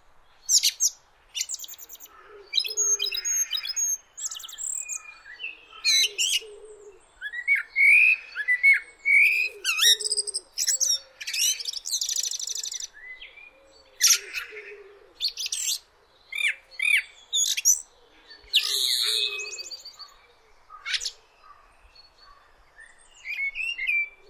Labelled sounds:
Common Blackbird (Turdus merula)
- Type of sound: song